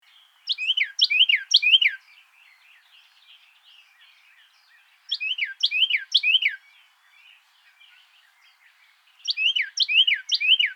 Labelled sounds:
Carolina Wren (Thryothorus ludovicianus)
- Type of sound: song
- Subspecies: lomitensis
- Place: Rio Grande Village, Big Bend National Park, Brewster Co., Texas, United States
- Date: 2009-05-18 14:00